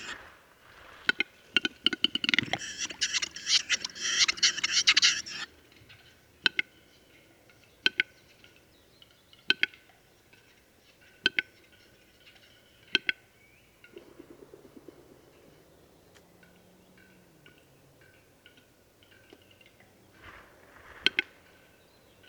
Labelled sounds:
Western Capercaillie (Tetrao urogallus)
- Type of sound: song